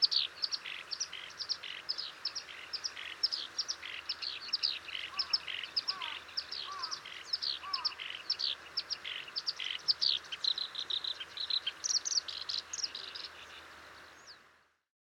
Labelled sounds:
Black-browed Reed Warbler (Acrocephalus bistrigiceps)